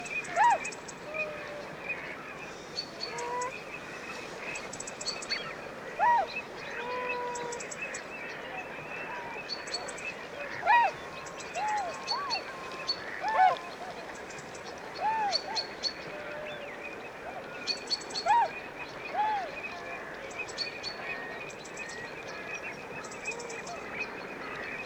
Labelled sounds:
Tundra Swan (Cygnus columbianus)
- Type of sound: call, song
- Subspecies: bewickii
- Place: Arrondissement de Bar-sur-Aube (near Radonvilliers), Aube, Grand Est, France
- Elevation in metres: 140
- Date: 2022-01-01 08:00